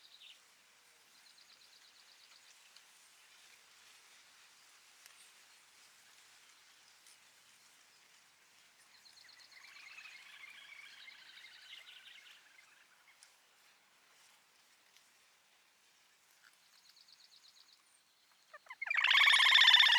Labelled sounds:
Little Grebe (Tachybaptus ruficollis)
- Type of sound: song